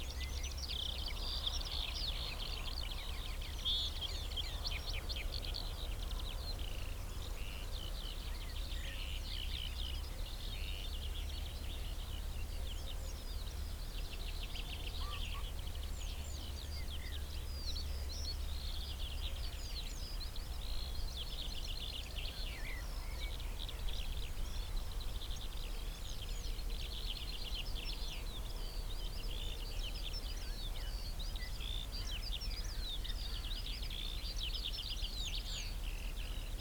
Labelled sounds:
Eurasian Skylark (Alauda arvensis)
- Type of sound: song